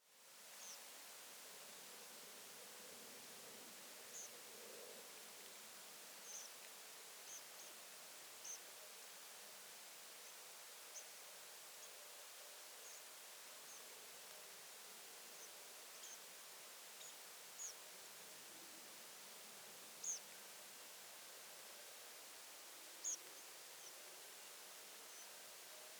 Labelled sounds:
Tree Pipit (Anthus trivialis)
- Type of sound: flight call
- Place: Trizac, Cantal, Auvergne-Rhône-Alpes, France
- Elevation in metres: 1300
- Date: 2017-09-16 07:15
- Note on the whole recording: Migration. High-pass filtered (500Hz, 24dB)